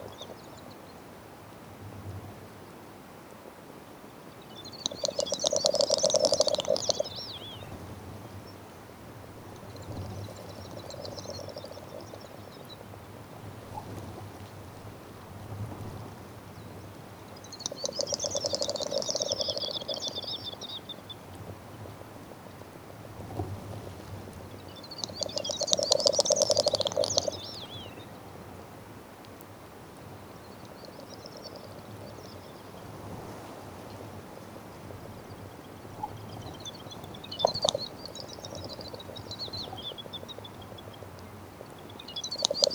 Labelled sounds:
Great Snipe (Gallinago media)
- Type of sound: song